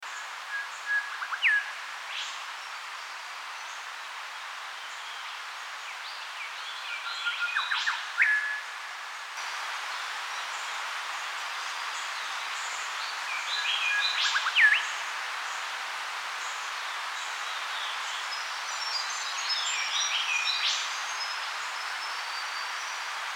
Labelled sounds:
Grey Shrikethrush (Colluricincla harmonica)
- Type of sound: song
- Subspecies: strigata
- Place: Wirrawilla Rainforest walk, Toolangi, Victoria, Australia
- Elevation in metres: 650
- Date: 2015-10-13 09:02